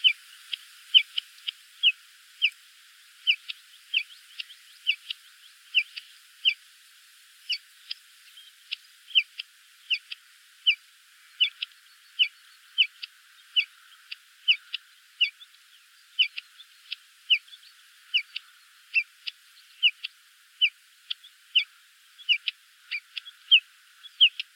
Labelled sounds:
Bluethroat (Luscinia svecica)
- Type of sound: alarm call